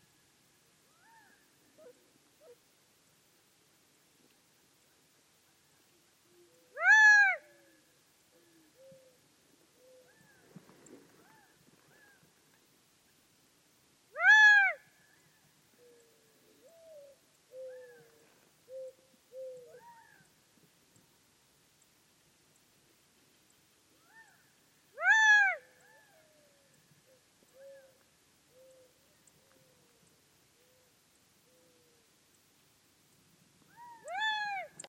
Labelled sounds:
Gambel's Quail (Callipepla gambelii)
- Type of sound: call